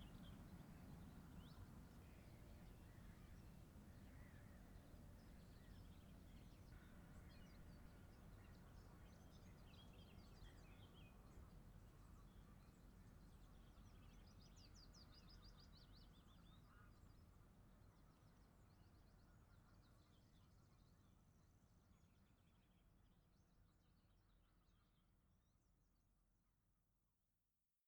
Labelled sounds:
Common Grasshopper Warbler (Locustella naevia)
- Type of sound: song